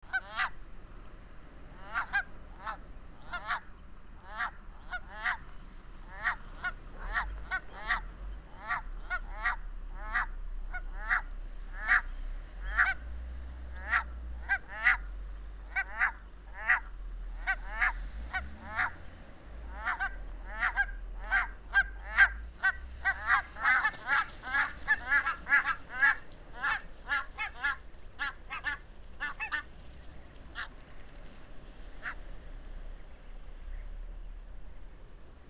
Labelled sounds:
Barnacle Goose (Branta leucopsis)
- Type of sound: call
- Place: Longyearbyen, Svalbard, Norway
- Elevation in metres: 20
- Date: 2007-07-02